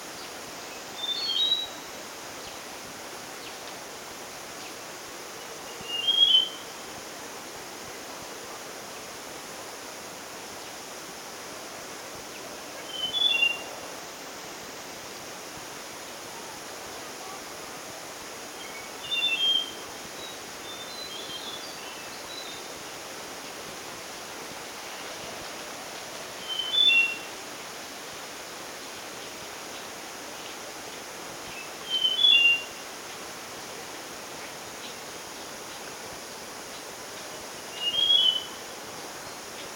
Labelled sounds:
White-tailed Robin (Myiomela leucura)
- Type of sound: song
- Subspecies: leucura
- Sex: male
- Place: Peninsular Malaysia (near Tanah Rata), Pahang, Malaysia
- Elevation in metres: 1800
- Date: 1984-07-30 15:30
- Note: One male singing in undergrowth with ferns, and flying up into tree. Steep slope at edge of Palas Tea Estate